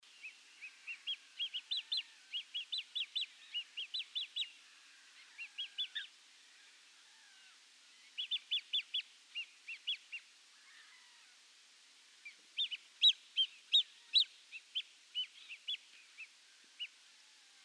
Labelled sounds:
Great Crested Grebe (Podiceps cristatus)
- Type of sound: begging call
- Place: Enschede, Enschede, Overijssel, Netherlands
- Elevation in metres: 30
- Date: 2012-10-30 14:00